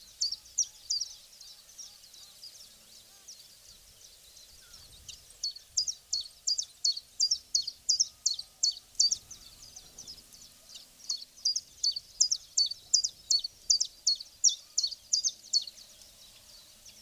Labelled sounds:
Common Chiffchaff (Phylloscopus collybita)